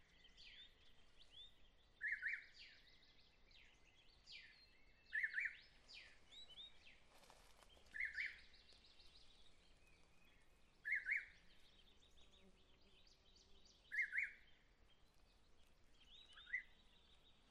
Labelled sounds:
Black-streaked Scimitar Babbler (Erythrogenys gravivox)
- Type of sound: call